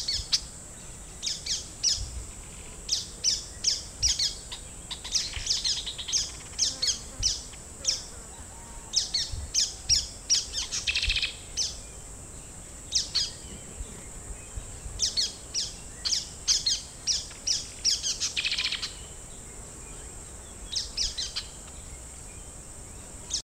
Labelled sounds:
Bubbling Cisticola (Cisticola bulliens)
- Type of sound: call